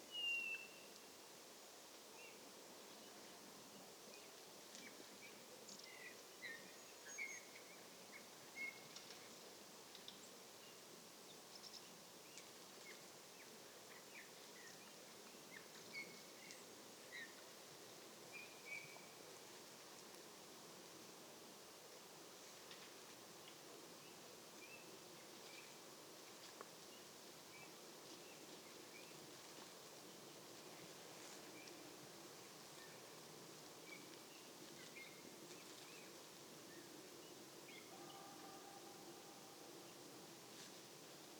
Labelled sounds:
Eurasian Bullfinch (Pyrrhula pyrrhula)